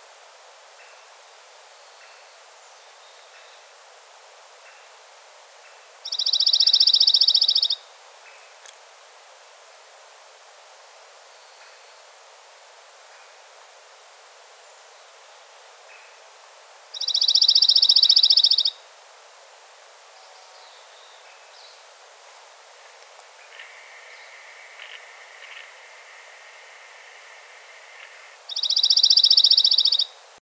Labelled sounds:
Dark-eyed Junco (Junco hyemalis)
- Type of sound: song